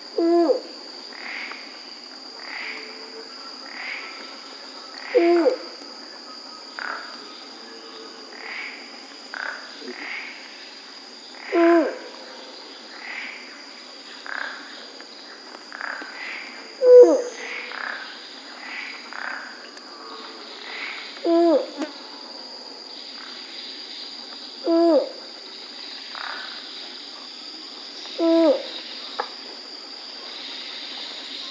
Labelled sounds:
Zigzag Heron (Zebrilus undulatus)
- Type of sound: song